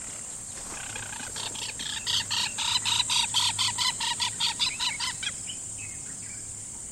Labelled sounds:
African Jacana (Actophilornis africanus)
- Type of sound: alarm call
- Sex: male
- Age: juvenile
- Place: Hwange, Matabeleland North, Zimbabwe
- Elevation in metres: 950
- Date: 2014-11-16 18:00
- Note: Adult with young fledglings